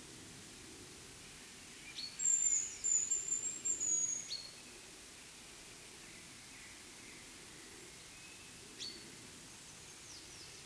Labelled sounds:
Hazel Grouse (Tetrastes bonasia)
- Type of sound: song
- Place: Bellefontaine, Jura, Bourgogne-Franche-Comté, France
- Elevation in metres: 1300
- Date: 2021-04-19 06:30